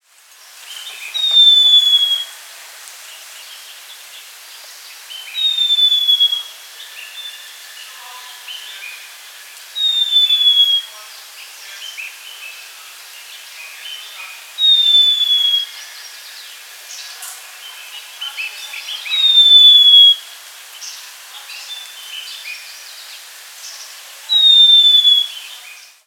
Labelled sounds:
Eyebrowed Wren-Babbler (Napothera epilepidota)
- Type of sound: song
- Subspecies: delacouri
- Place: 银杉森林公园(Yinsan Forest Park), Laibin, Guangxi, China
- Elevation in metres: 1300
- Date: 2022-07-29 11:26
- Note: Zoom F1 +sgh6 recorded. same individual as in XC742699